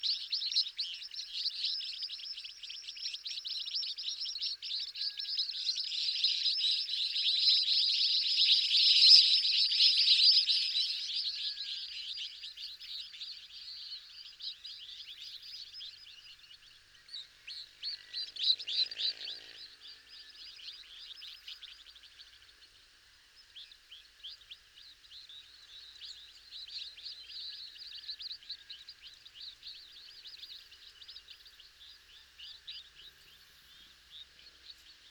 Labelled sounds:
White-naped Swift (Streptoprocne semicollaris)
- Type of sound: flight call
- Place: Tacámbaro, Michoacán, Mexico
- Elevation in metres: 1300
- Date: 2020-07-11 16:00